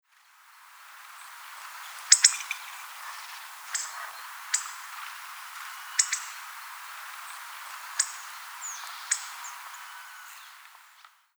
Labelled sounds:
Hawfinch (Coccothraustes coccothraustes)
- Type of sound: call
- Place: Naturpark Stromberg-Heuchelberg, Baden-Württemberg, Germany
- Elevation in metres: 440
- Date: 2015-01-19
- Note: Hidden in canopy. Deciduous forest, late morning